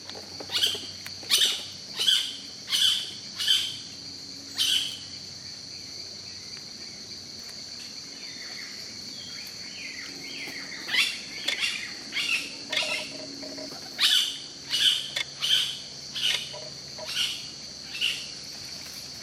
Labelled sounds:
Ochre-backed Woodpecker (Celeus ochraceus)
- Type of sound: call
- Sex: male
- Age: adult
- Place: Araguaína, Tocantins Chácara do Pedro Araujo, Brazil
- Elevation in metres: 220
- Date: 2022-12-05 16:06
- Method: in the hand